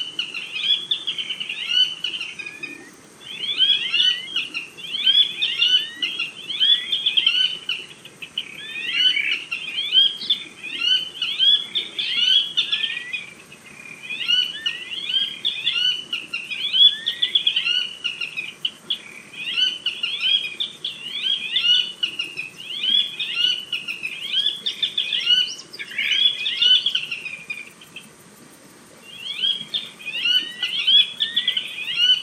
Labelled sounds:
Blackish Rail (Pardirallus nigricans)